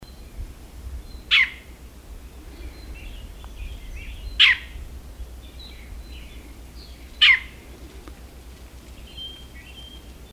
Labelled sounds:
Galapagos Mockingbird (Mimus parvulus)
- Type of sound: call
- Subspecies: parvulus
- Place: Galápagos: Santa Cruz: sendero a Bahía Tortuga, Ecuador
- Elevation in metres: 20
- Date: 2022-03-05 11:18